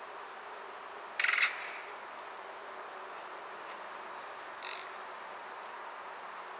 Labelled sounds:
Eurasian Magpie (Pica pica)
- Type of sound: call, flight call
- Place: Hov, Uppsala, Uppsala län, Sweden
- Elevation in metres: 30
- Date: 2021-09-11 09:37